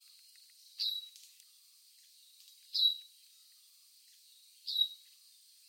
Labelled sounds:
Grey-headed Bulbul (Brachypodius priocephalus)
- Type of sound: call
- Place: Manipal, Udupi, Karnataka, India
- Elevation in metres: 100
- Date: 2015-12-11 07:30